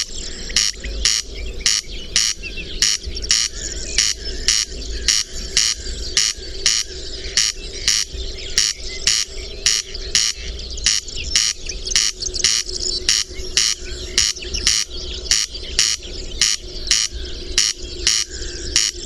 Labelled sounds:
Corn Crake (Crex crex)
- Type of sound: song